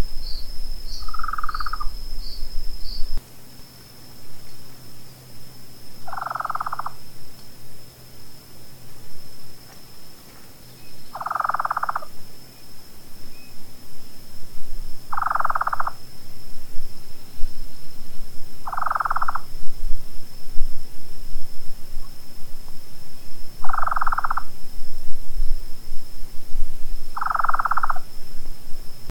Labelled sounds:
Surucua Trogon (Trogon surrucura)